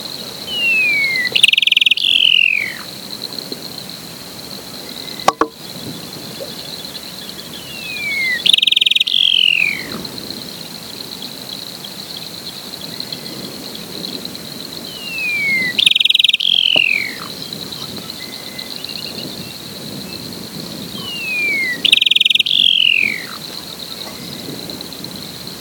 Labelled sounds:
African Rock Pipit (Anthus crenatus)
- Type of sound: song
- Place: Bothasberg, Amakulu, Petrusburg, Free State, South Africa
- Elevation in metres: 1300
- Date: 2014-11-13 07:30